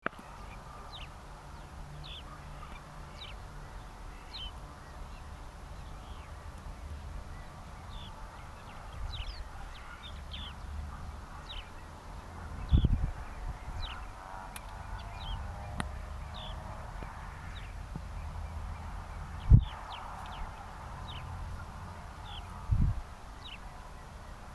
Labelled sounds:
Buffy Pipit (Anthus vaalensis)
- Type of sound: call
- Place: Polokwane town area, open veld near railway line, Limpopo, South Africa
- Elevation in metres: 1300
- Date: 2018-11-17 16:00